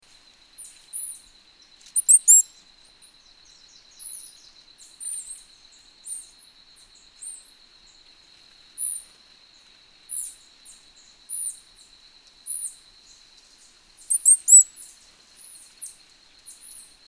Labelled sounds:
Glistening-green Tanager (Chlorochrysa phoenicotis)
- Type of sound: call?
- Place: RNA Las Tangaras, Choco, Colombia
- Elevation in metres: 1800
- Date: 2011-06-26 08:00
- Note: natural vocalization; calls from a single male bird. Begging calls from Black-and-gold Tanager in the background